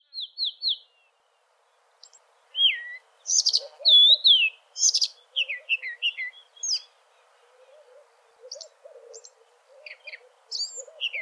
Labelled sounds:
Kalahari Scrub Robin (Cercotrichas paena)
- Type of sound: call, song
- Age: adult
- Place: City of Matlosana (near Klerksdorp), Southern DC, North West, South Africa
- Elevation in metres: 1300
- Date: 2022-01-05 15:30
- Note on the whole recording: Calling from scattered thorn trees